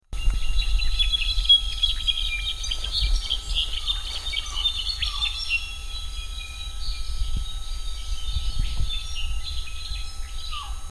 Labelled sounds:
Brown-backed Solitaire (Myadestes occidentalis)
- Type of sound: song
- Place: Tamaulipas, Rancho del Cielo, Mexico
- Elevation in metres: 700
- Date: 2002-03-15 09:30